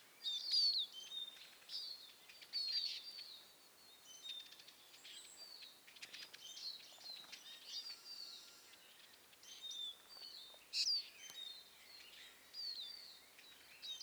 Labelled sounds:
Eurasian Siskin (Spinus spinus)